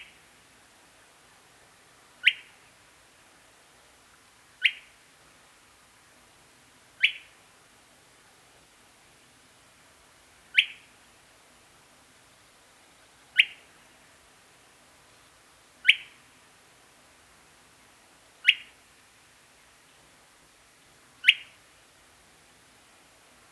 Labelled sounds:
Brown-crested Flycatcher (Myiarchus tyrannulus)
- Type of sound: call